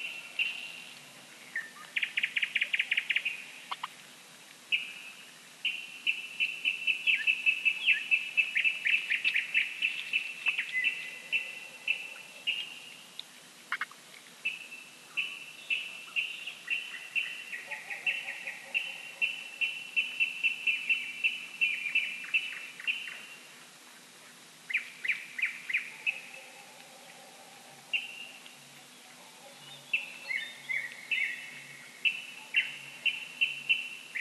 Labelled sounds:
Water Rail (Rallus aquaticus)
- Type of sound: song